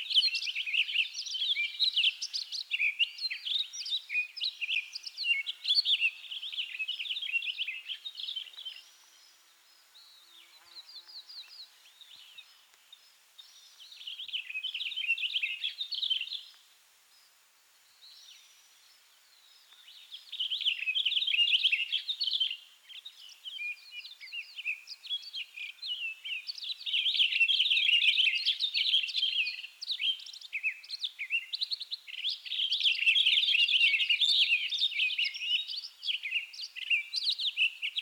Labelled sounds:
Townsend's Solitaire (Myadestes townsendi)
- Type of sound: song